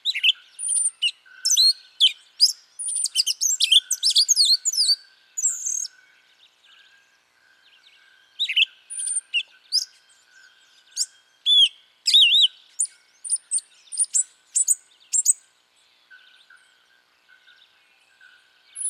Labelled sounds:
Yellow-legged Thrush (Turdus flavipes)
- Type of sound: song